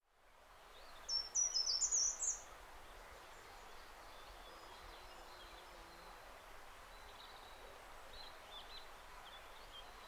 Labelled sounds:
Short-toed Treecreeper (Certhia brachydactyla)
- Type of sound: call
- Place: Tierra de Tábara (near Tábara), Zamora, Castile and León, Spain
- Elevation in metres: 750
- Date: 2023-04-03 19:10